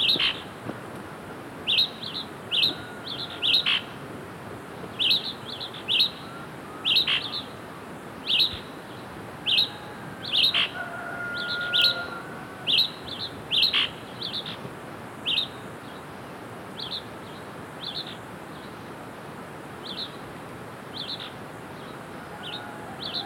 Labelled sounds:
Sierran Elaenia (Elaenia pallatangae)
- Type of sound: dawn song